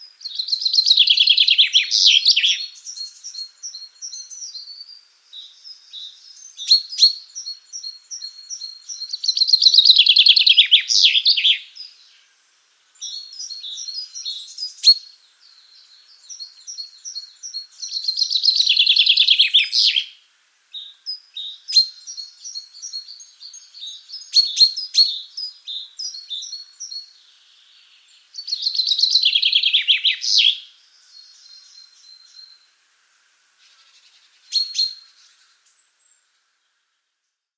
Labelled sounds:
Common Chaffinch (Fringilla coelebs)